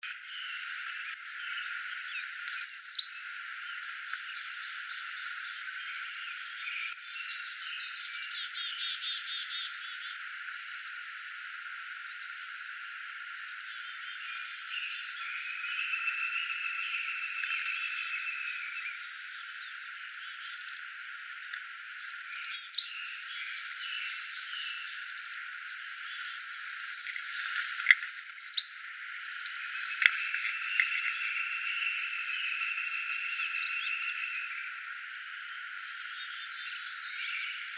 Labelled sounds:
American Redstart (Setophaga ruticilla)
- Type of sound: song
- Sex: male
- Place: Sundance, Crook, Wyoming, United States
- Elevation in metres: 1800
- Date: 2013-05-26 08:30